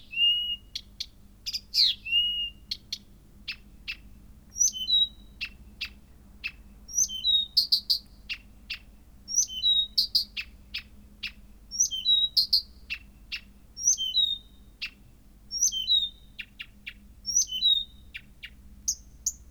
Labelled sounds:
Blyth's Reed Warbler (Acrocephalus dumetorum)